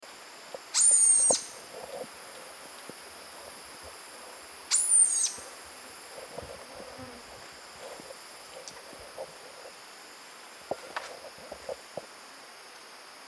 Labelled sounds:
Scale-feathered Malkoha (Dasylophus cumingi)
- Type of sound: call
- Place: Minuma Valley, Isabela Province, Luzon, Philippines
- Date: 2000-01-03